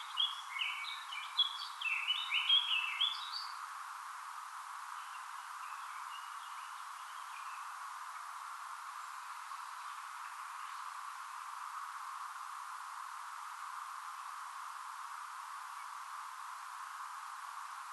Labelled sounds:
Eurasian Blackcap (Sylvia atricapilla)
- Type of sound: song